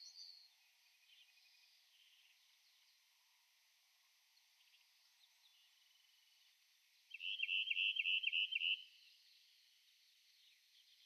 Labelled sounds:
Rock Wren (Salpinctes obsoletus)
- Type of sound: song